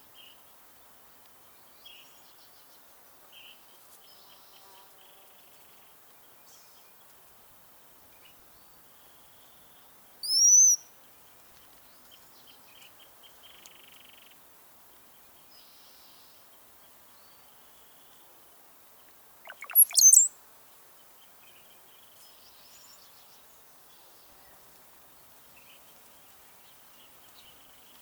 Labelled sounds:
Brown-headed Cowbird (Molothrus ater)
- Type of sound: song